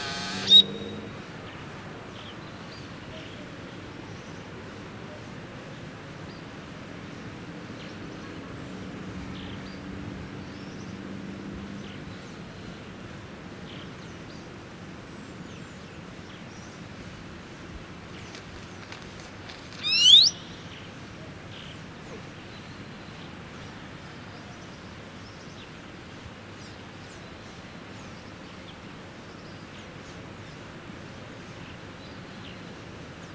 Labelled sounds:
Great-tailed Grackle (Quiscalus mexicanus)